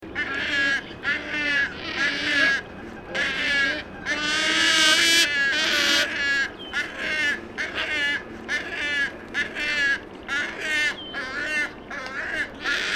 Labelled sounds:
Wood Stork (Mycteria americana)
- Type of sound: call
- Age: nestling
- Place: New Port Richey, Pasco Co., Florida, United States
- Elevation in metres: 8
- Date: 2012-05-23 06:40
- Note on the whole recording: natural vocalization; calls from nestlings in a fairly large urban rookery